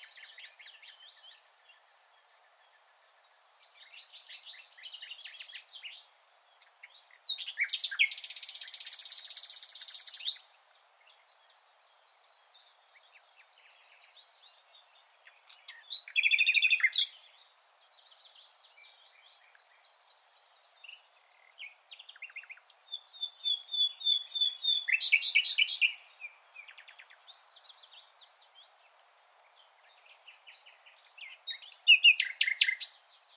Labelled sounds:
Common Nightingale (Luscinia megarhynchos)
- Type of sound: song